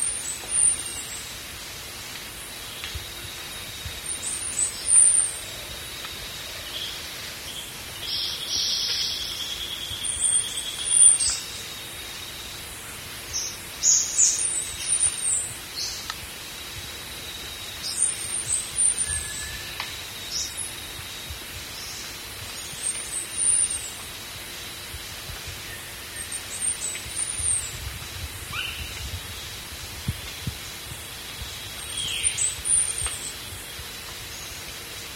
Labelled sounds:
Chestnut-capped Brushfinch (Arremon brunneinucha)
- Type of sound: song